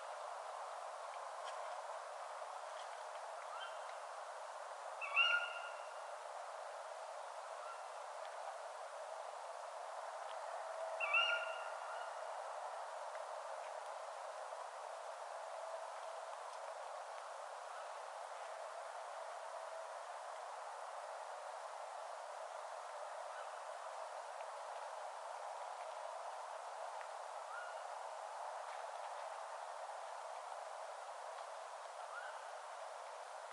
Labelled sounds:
Tawny Owl (Strix aluco)
- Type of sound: call